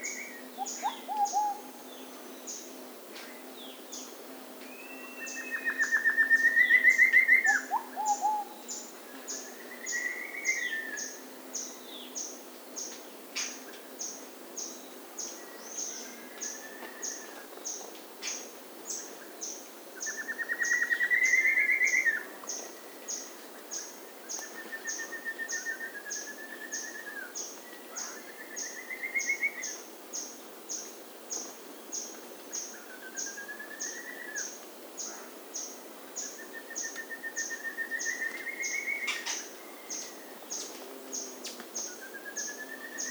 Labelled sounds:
Rusty-breasted Antpitta (Grallaricula ferrugineipectus)
- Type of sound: song